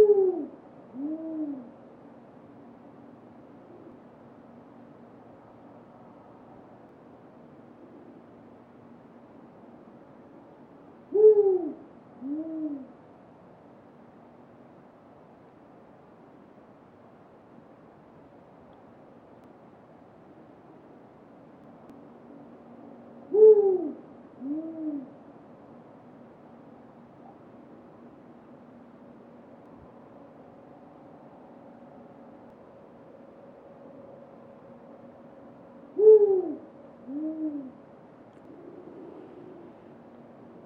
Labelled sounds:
Spotted Eagle-Owl (Bubo africanus)
- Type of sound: call